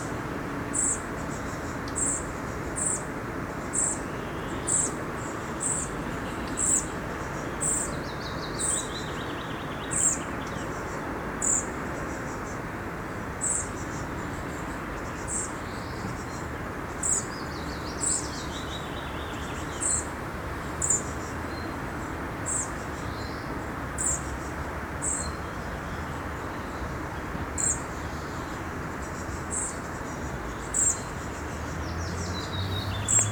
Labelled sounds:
Spotted Flycatcher (Muscicapa striata)
- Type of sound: begging call